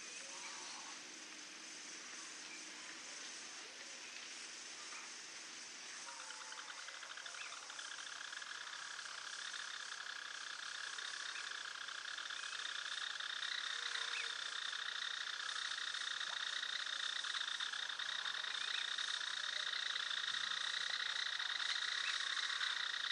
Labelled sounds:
Olivaceous Woodcreeper (Sittasomus griseicapillus)
- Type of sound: song